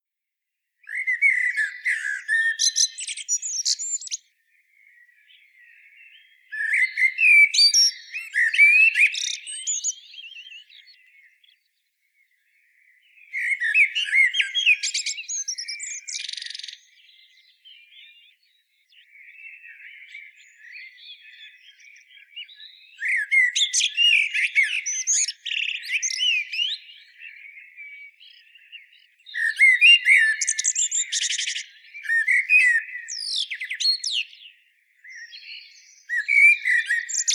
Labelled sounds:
Common Blackbird (Turdus merula)
- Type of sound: song
- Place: Essen-Werden, Ruhrgebiet, Nordrhein-Westfalen, Germany
- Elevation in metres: 100
- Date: 2017-06-11 04:08